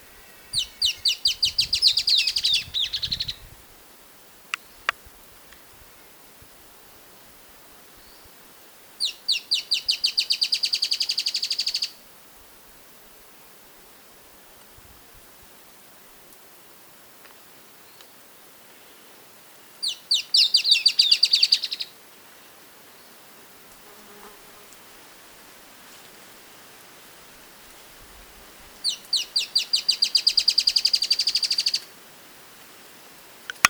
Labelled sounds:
Dusky-tailed Antbird (Drymophila malura)